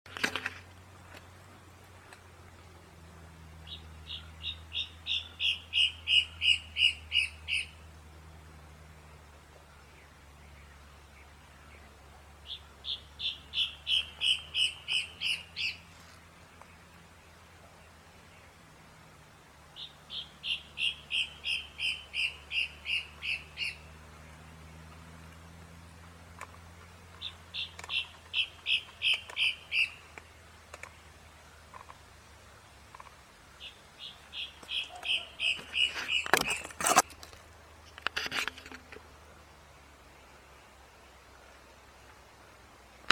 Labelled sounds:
Black-billed Scythebill (Campylorhamphus falcularius)
- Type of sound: alarm call
- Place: São Manuel, São Paulo, Brazil
- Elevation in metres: 550
- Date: 2018-09-04 16:40